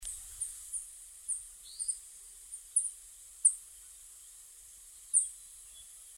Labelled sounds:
Rock Bunting (Emberiza cia)
- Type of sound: call
- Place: Green Valley, Chamoli, Uttarakhand, India
- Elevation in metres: 3000
- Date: 2018-04-13 09:45